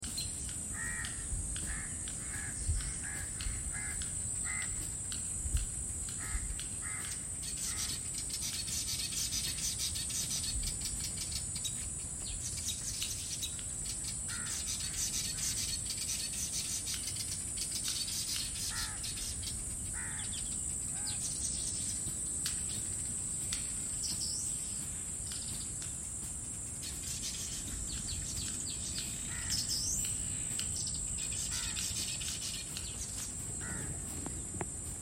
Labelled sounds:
Village Weaver (Ploceus cucullatus)
- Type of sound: call
- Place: Kilifi County, Kenya
- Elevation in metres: 0
- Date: 2018-03-09 11:45
- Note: First, there was a pair fighting or pecking at each other on a yellow oleander tree, then they went up a palm tree where there were other birds. I have trimmed the audio due to the Interruption from two people working in the background